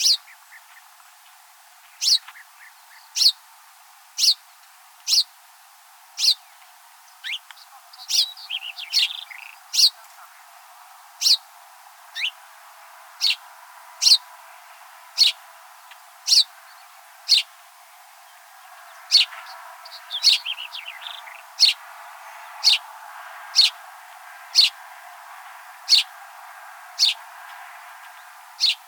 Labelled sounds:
Eurasian Tree Sparrow (Passer montanus)
- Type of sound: call